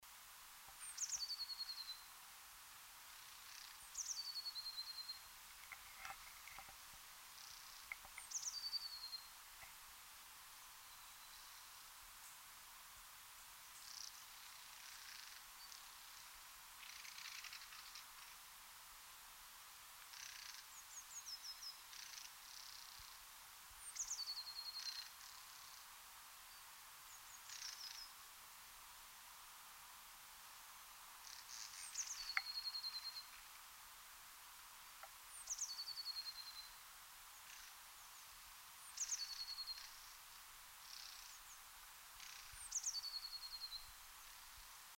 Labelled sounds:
Mistle Thrush (Turdus viscivorus)
- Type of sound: call
- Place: Ammersee-Ammer River mouth trails, Oberbayern, Bayern, Germany
- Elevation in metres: 550
- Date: 2017-01-27 14:00